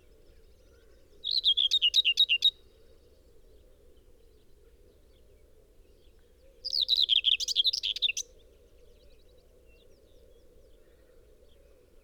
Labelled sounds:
Common Whitethroat (Curruca communis)